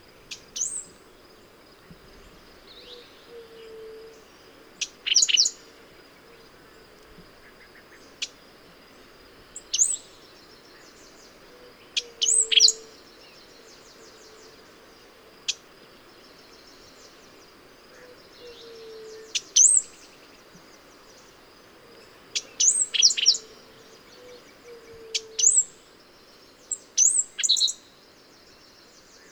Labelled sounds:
Five-striped Sparrow (Amphispizopsis quinquestriata)
- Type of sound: song